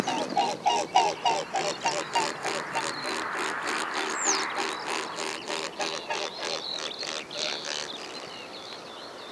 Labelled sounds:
Mute Swan (Cygnus olor)
- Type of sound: wings
- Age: adult
- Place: Daviaud lim041, France
- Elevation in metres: 0
- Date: 2023-04-25 12:00